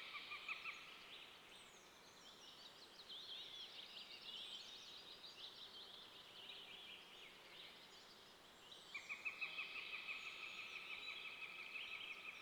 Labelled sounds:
Northern Goshawk (Accipiter gentilis)
- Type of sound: call